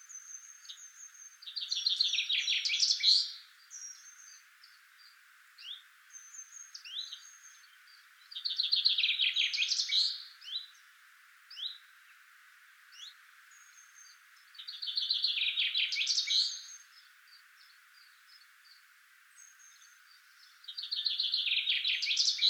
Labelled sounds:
Common Chaffinch (Fringilla coelebs)
- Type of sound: song